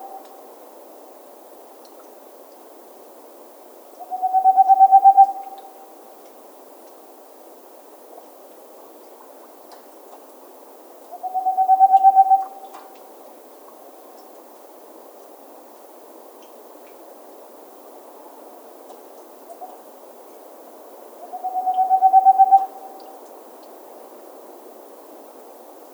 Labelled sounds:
Boreal Owl (Aegolius funereus)
- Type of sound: song